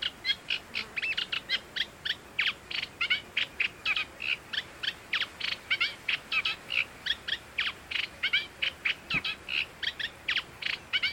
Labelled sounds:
Eurasian Reed Warbler (Acrocephalus scirpaceus)
- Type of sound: song